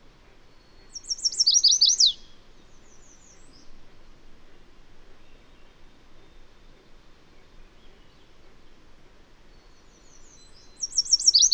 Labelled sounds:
Chestnut-sided Warbler (Setophaga pensylvanica)
- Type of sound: song